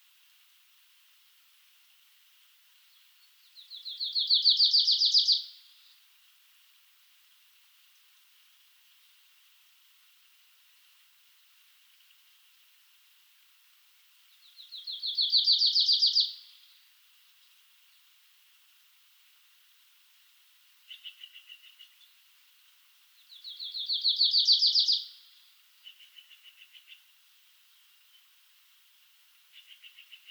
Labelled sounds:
Grace's Warbler (Setophaga graciae)
- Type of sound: song